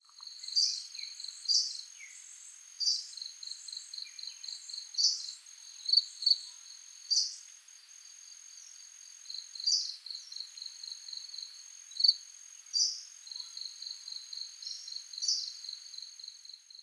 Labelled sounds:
Alström's Warbler (Phylloscopus soror)
- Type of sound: call
- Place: Tad Leuk, Phou Khao Khouay, Bolikhamsai, Laos
- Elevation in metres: 260
- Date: 2020-11-02 07:15
- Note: Most likely the same bird as XC619912